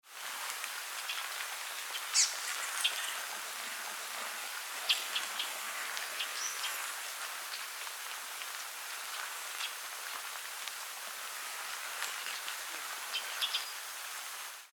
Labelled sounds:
Rwenzori Batis (Batis diops)
- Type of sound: call, flight call
- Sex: male
- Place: Mgahinga National Park, Kisoro, Uganda
- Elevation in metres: 2400
- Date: 2015-02-24 09:22
- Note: One male calling with a female nearby. Habitat: primary montane forest, bamboo forest